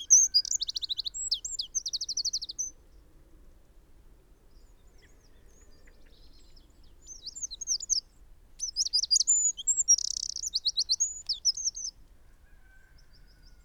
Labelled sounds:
Eurasian Wren (Troglodytes troglodytes)
- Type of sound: song